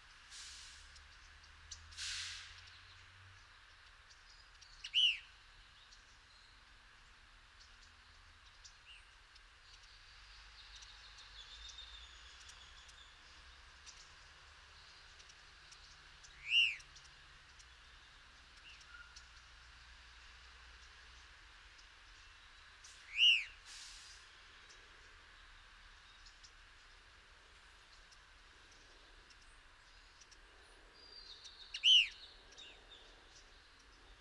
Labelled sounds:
Cassin's Kingbird (Tyrannus vociferans)
- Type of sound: call